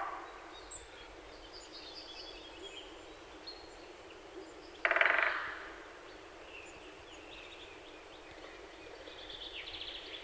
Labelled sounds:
Great Spotted Woodpecker (Dendrocopos major)
- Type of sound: drumming